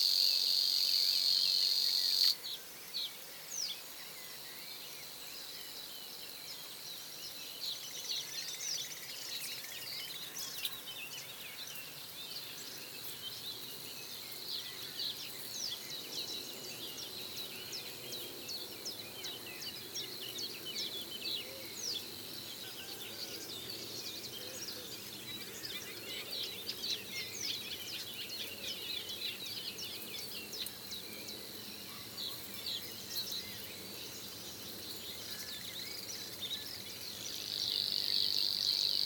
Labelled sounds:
Savi's Warbler (Locustella luscinioides)